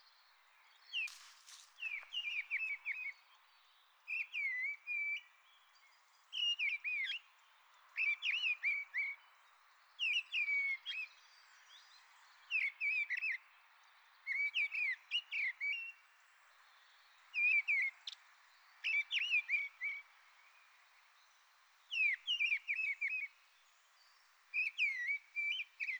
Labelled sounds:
Mistle Thrush (Turdus viscivorus)
- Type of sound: song